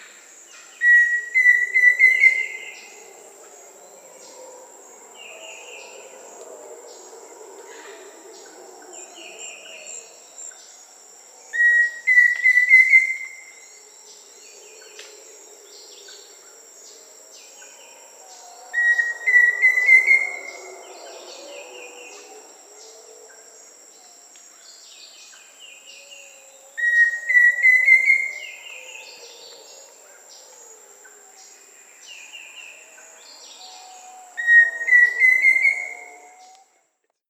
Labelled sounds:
Pheasant Cuckoo (Dromococcyx phasianellus)
- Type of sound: song